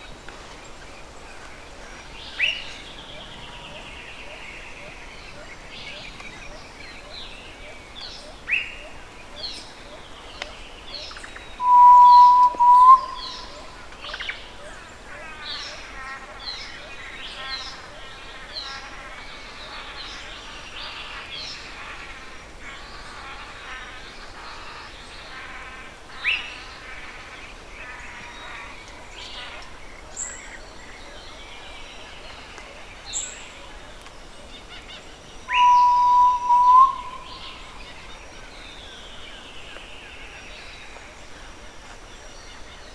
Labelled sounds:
Red-legged Tinamou (Crypturellus erythropus)
- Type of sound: song